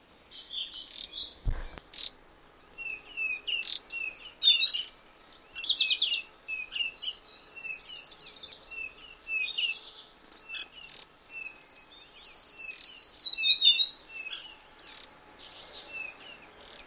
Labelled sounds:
Black-browed Bushtit (Aegithalos bonvaloti)
- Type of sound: call
- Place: Erlangshan, Sichuan, China
- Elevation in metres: 2600
- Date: 2015-06-08 10:00